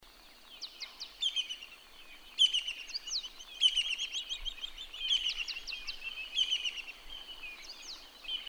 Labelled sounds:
Brown-hooded Kingfisher (Halcyon albiventris)
- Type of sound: call
- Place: Mpala Safari Lodge, South Africa
- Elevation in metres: 360
- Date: 2018-11-12 05:39